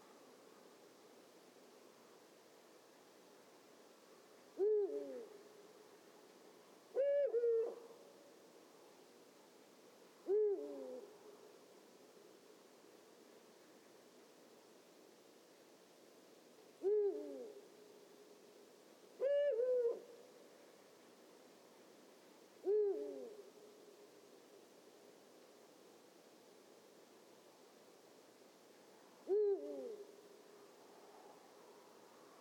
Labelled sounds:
Eurasian Eagle-Owl (Bubo bubo)
- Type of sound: song